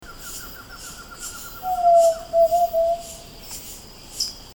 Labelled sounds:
Yellow-legged Tinamou (Crypturellus noctivagus)
- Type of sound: song
- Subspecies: zabele
- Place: Lapa Grande State Park, Montes Claros, Minas Gerais, Brazil
- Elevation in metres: 850
- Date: 2022-02-26 07:00